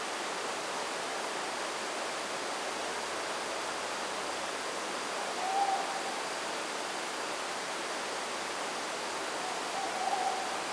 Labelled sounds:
Tawny Owl (Strix aluco)
- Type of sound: song